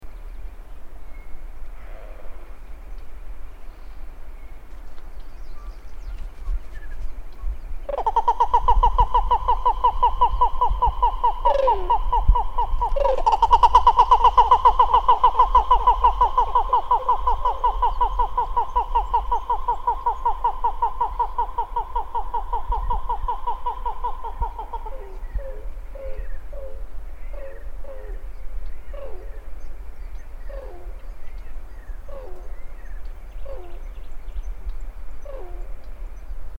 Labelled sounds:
Great Blue Turaco (Corythaeola cristata)
- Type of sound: flight call, song
- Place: Babanki, Mezam, Northwest, Cameroon
- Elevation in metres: 2200
- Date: 2015-11-22 18:00
- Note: The recording was not modified. Two birds gliding across a valley